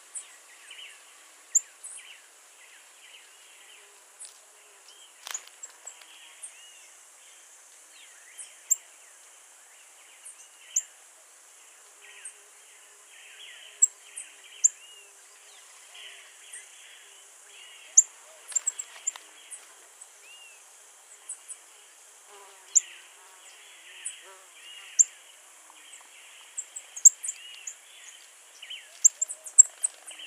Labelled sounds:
Slaty Tanager (Creurgops dentatus)
- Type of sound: call